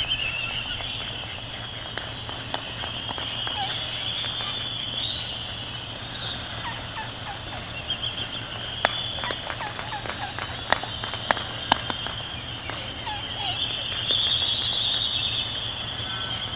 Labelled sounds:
Laysan Albatross (Phoebastria immutabilis)